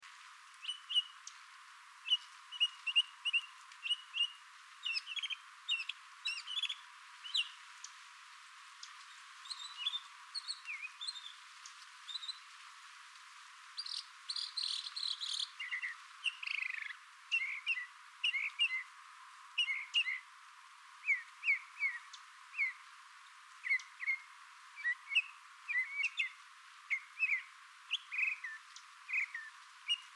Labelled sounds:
Northern Mockingbird (Mimus polyglottos)
- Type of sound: Song
- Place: Cayo Coco, Ciego de Avila, Cuba
- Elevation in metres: 4
- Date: 2011-02-16 12:45